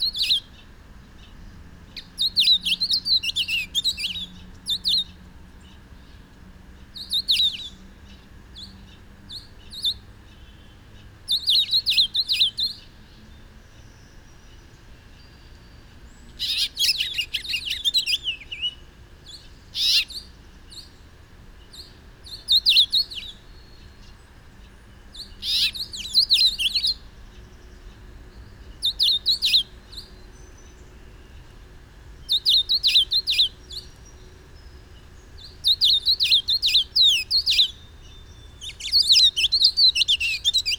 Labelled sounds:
House Finch (Haemorhous mexicanus)